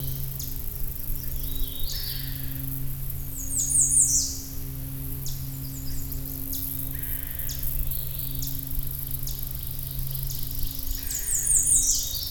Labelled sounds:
American Redstart (Setophaga ruticilla)
- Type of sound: song
- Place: Fourway, Rappahannock County, Virginia, United States
- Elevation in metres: 750
- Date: 2023-04-29 13:45